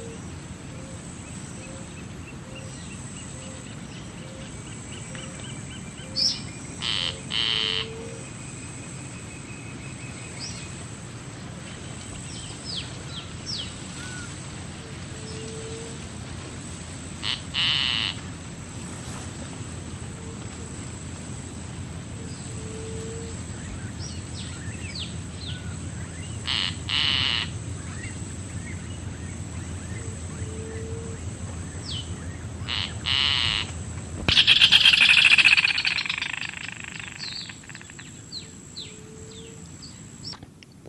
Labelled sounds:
White-bellied Spinetail (Mazaria propinqua)